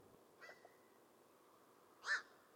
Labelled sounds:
Black-crowned Night Heron (Nycticorax nycticorax)
- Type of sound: flight call
- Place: Bernissart, Hainaut, Région wallonne, Belgium
- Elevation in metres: 20
- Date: 2014-09-08 21:38
- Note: Overhead flying. Telinga PRO 5 PIP